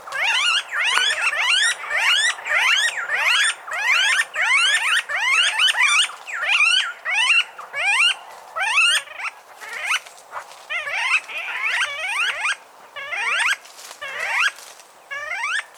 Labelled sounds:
Smooth-billed Ani (Crotophaga ani)
- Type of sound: call, morning chorus
- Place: Cabo Rojo, Llanos Costa, Cabo Rojo, Puerto Rico
- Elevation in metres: 10
- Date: 2012-10-01 06:30